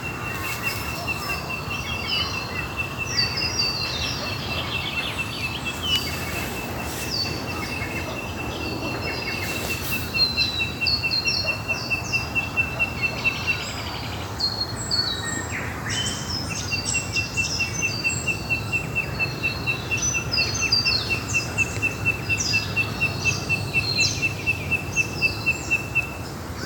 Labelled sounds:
Eastern Yellow Robin (Eopsaltria australis)
- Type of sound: call
- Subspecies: australis
- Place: Aspley, Brisbane City, Queensland, Australia
- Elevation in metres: 30
- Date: 2020-06-13 08:45